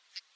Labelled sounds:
Pied Wheatear (Oenanthe pleschanka)
- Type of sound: call
- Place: Plouguerneau, Finistère, Bretagne, France
- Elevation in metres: 0
- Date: 2016-10-29 10:00